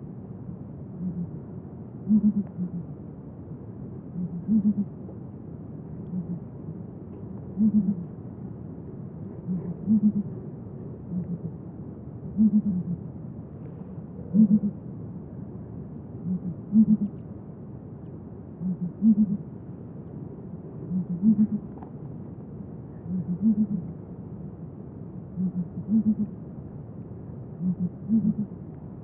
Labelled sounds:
Southern Ground Hornbill (Bucorvus leadbeateri)
- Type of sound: call